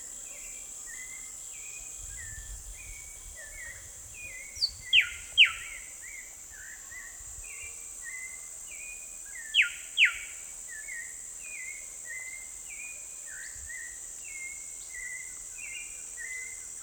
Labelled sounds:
Hauxwell's Thrush (Turdus hauxwelli)
- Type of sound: song